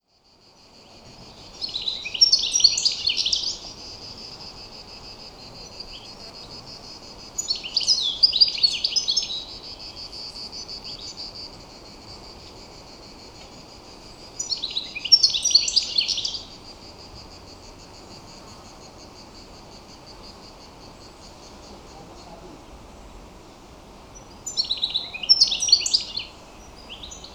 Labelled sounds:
European Goldfinch (Carduelis carduelis)
- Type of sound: song
- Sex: male
- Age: adult
- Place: Savelli (near Villaggio Pino Grande), Provincia di Crotone, Calabria, Italy
- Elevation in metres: 1100
- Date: 2023-07-13 11:39